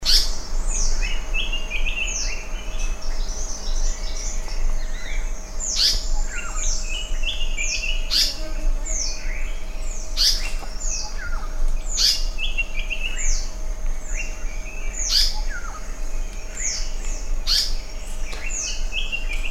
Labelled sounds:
Indian Paradise Flycatcher (Terpsiphone paradisi)
- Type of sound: song
- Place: Molem National Park, Goa, India
- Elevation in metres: 100
- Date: 2015-03-07 11:00
- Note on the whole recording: Calling from a bush on a clear day in Bondla